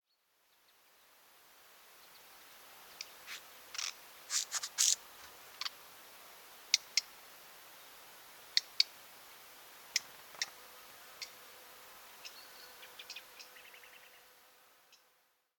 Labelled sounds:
Black Redstart (Phoenicurus ochruros)
- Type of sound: call
- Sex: male
- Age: adult
- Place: Valle del Guadiato (near Villaviciosa de Córdoba), Córdoba, Andalucía, Spain
- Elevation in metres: 320
- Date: 2023-12-21
- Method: in the hand